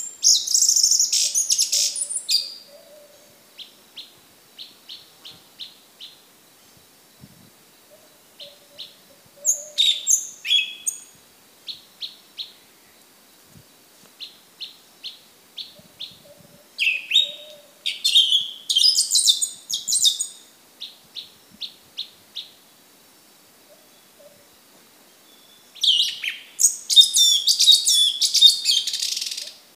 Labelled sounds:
Yellow-legged Thrush (Turdus flavipes)
- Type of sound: song